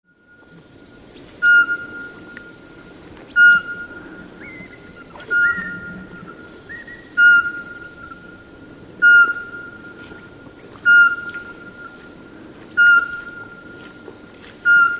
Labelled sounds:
Eurasian Pygmy Owl (Glaucidium passerinum)
- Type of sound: song
- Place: Hiue, Pohjois Ii, Finland
- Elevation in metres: 3
- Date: 2010-04-11 18:30
- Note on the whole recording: Pygmy owl singing on top of spruce tree on the opposite side of a clearfelling. distance to bird about 100 m